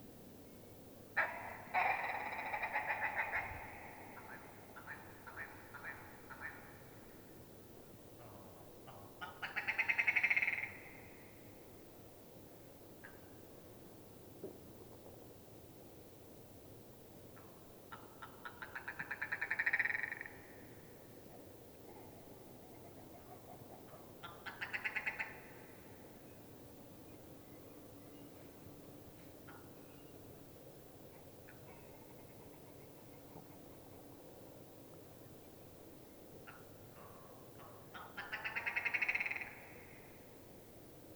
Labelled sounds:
Willow Ptarmigan (Lagopus lagopus)
- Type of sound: song